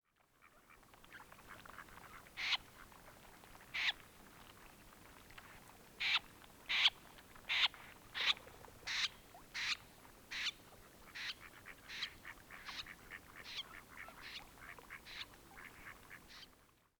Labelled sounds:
Common Snipe (Gallinago gallinago)
- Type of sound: flight call
- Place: Gmina Krzywiń (near Krzywiń), Powiat kościański, Wielkopolskie, Poland
- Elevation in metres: 70
- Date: 2021-08-12 00:09